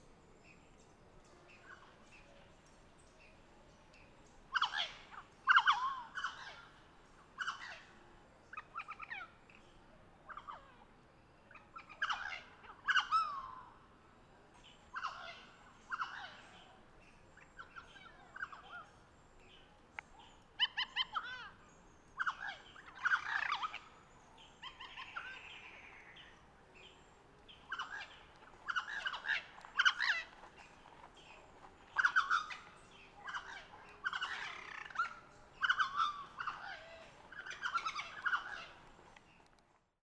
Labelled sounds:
White-necked Crow (Corvus leucognaphalus)
- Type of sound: call